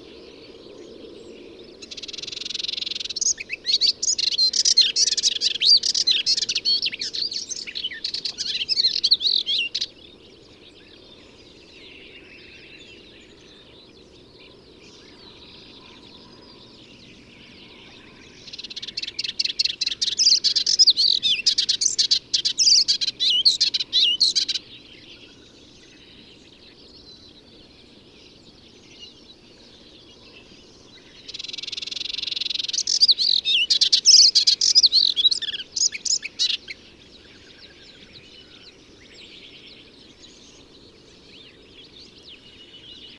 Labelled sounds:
Melodious Warbler (Hippolais polyglotta)
- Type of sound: song